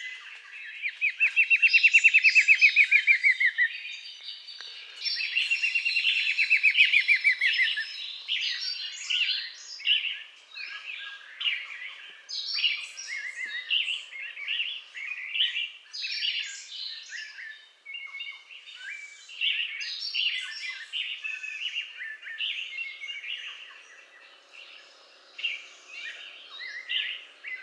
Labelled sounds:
Ivory-billed Woodcreeper (Xiphorhynchus flavigaster)
- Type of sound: song